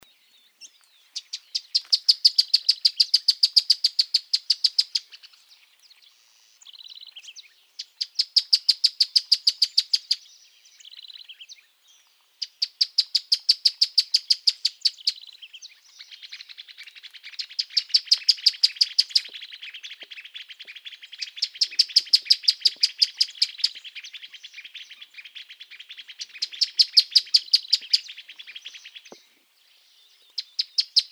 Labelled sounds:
Bolivian Earthcreeper (Tarphonomus harterti)
- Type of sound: song
- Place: Presa near Comarapa, Santa Cruz, Bolivia
- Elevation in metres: 1700
- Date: 2012-12-31 06:30
- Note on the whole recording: Response to playback of 'long song'. Bird perched between 3-4m up in crown of small tree in deciduous woodland near edge of reservoir